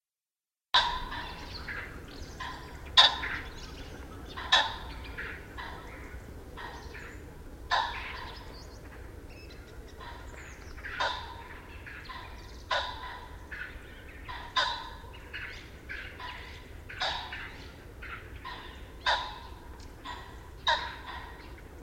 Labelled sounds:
Common Pheasant (Phasianus colchicus)
- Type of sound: call
- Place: NP Hortobagy, Hungary
- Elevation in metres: 110
- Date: 2010-03-20 19:16